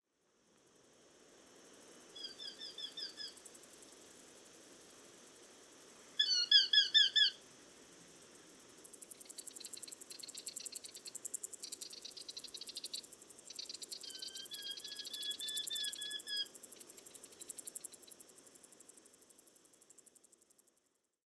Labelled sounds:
Eurasian Hobby (Falco subbuteo)
- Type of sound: flight call
- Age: adult
- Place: Burgohondo - el Tiemblo - Cebreros (Valle del Alberche y Tierra de Pinares) (near Barraco), Ávila, Castilla y León, Spain
- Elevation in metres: 800
- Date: 2023-07-06 13:00
- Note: Eurasian hobby flying over its territory, in a pine forest